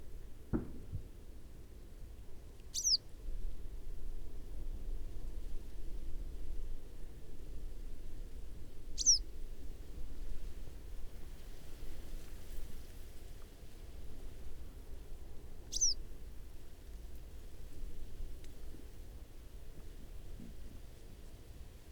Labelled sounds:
Western Yellow Wagtail (Motacilla flava)
- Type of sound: call, flight call
- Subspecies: flavissima
- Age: adult
- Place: Ryedale District (near West Lutton), North Yorkshire, England, United Kingdom
- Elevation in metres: 110
- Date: 2020-07-29 06:46